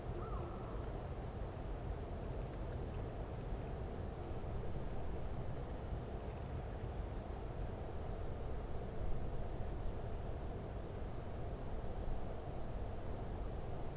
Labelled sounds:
Eurasian Bittern (Botaurus stellaris)
- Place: Bodegraven, Bodegraven-Reeuwijk, Zuid-Holland, Netherlands
- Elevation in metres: 0
- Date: 2024-01-11 1:55